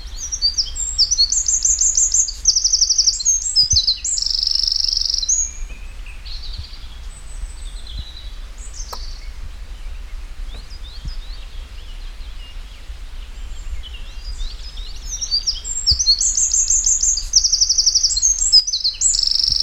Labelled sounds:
Eurasian Wren (Troglodytes troglodytes)
- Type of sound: song